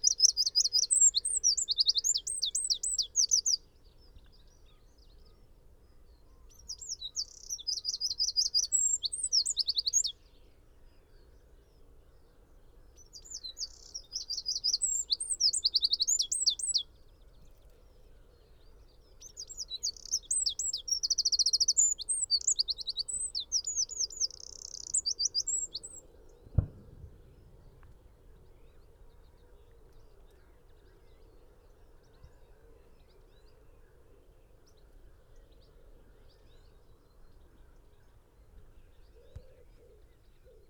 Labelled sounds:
Eurasian Wren (Troglodytes troglodytes)
- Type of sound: song